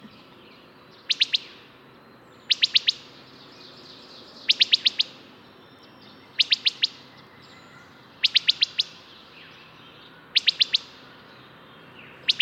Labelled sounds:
Wood Thrush (Hylocichla mustelina)
- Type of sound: call
- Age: adult
- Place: Cow Path Lane, Hollis, Hillsborough County, New Hampshire, United States
- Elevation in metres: 90
- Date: 2021-05-20 05:40